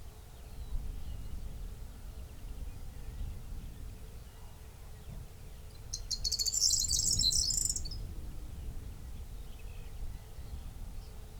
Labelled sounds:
Corn Bunting (Emberiza calandra)
- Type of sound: song